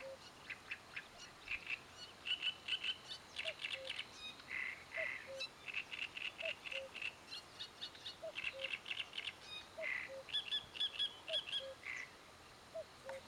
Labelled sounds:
Great Reed Warbler (Acrocephalus arundinaceus)
- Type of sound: song